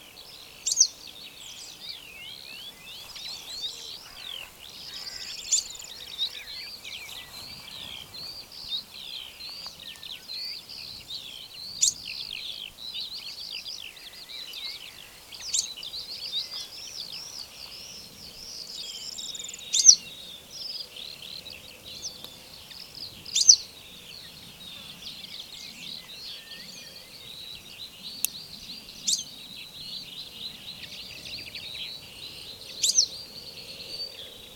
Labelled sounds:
Western Yellow Wagtail (Motacilla flava)
- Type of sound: call